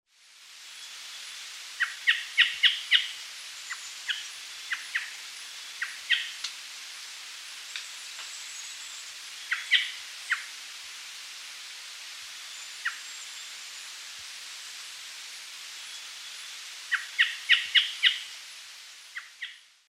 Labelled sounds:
Great Thrush (Turdus fuscater)
- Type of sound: call
- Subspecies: quindio
- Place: Napo: upper Cordillera de los Huacamayos, Ecuador
- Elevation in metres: 2200
- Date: 1996-08-12